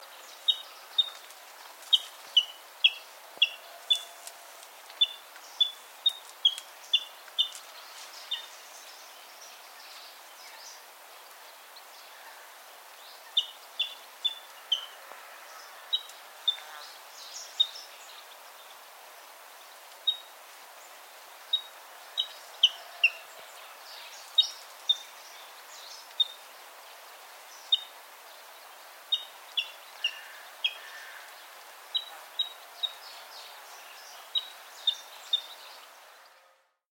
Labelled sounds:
Water Rail (Rallus aquaticus)
- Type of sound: call
- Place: Niederriedstausee, Bern, Switzerland
- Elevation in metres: 460
- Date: 2019-10-16 11:00